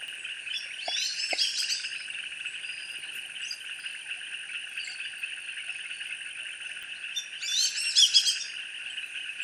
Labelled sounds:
Black-bellied Whistling Duck (Dendrocygna autumnalis)
- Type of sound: flight call
- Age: adult
- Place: Taquaral de Goiás, Taquaral de Goiás, Goiás, Brazil
- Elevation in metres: 750
- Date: 2022-11-15 8:39
- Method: in the hand